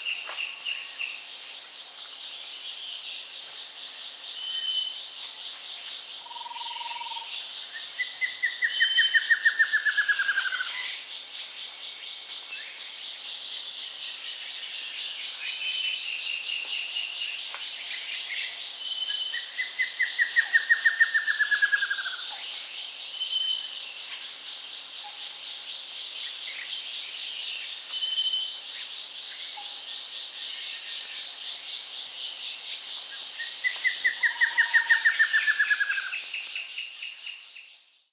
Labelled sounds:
Scarlet-rumped Trogon (Harpactes duvaucelii)
- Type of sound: song